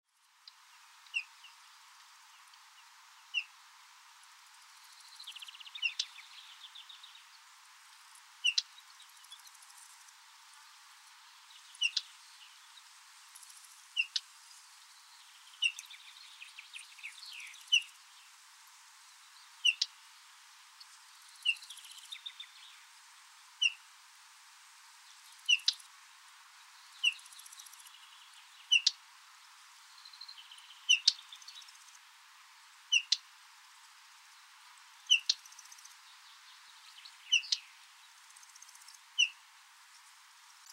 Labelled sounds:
Whinchat (Saxicola rubetra)
- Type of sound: call
- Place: Lümanda vald, Saaremaa, Estonia
- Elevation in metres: 0
- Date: 2017-06-23 13:05
- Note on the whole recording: After 1:14 a prominent Yellowhammer starts singing. Recorded from webcam Beaver (Kobras), Lümanda vald, Saaremaa, Estonia